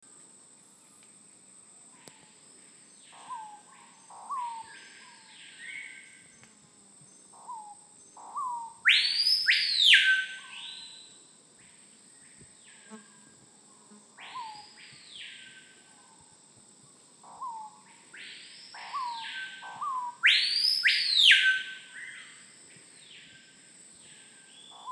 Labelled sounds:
Screaming Piha (Lipaugus vociferans)
- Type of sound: song
- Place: CNRS Nouragues Research Station, French Guiana
- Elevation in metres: 190
- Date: 2014-12-06 14:30